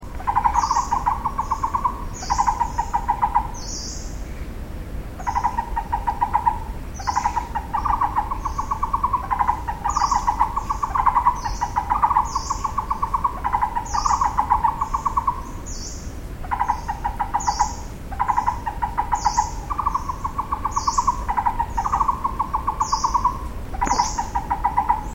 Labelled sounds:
Chinese Barbet (Psilopogon faber)
- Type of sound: song
- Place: Bawang Ling, Hainan Sheng, China
- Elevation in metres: 780
- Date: 2015-12-15 11:02
- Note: two birds, possibly a pair